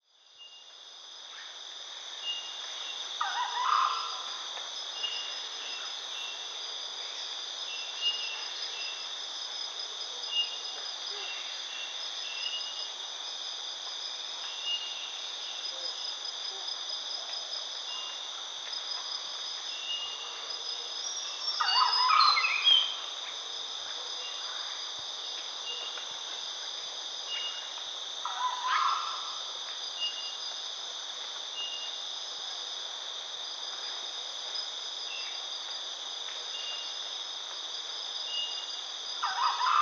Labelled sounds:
Green Junglefowl (Gallus varius)
- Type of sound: song
- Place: Km 70, Lewa-Waikabubak Hwy, Sumba, Indonesia
- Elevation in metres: 500
- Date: 2016-04-23 07:00